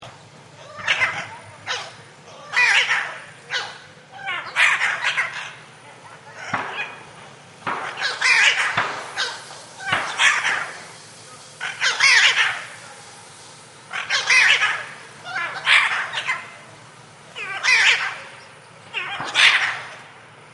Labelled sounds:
Scarlet Macaw (Ara macao)
- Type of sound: conversational gobbling
- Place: Cristalino Jungle Lodge, MT, Brazil
- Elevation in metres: 260
- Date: 2011-10-11 13:44
- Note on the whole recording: Pair of allopreening birds, high up in a tree near the lodge grounds. This went on for nearly 40 minutes